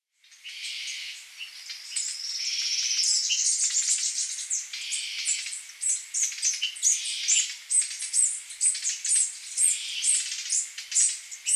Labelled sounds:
Three-striped Warbler (Basileuterus tristriatus)
- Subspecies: tristriatus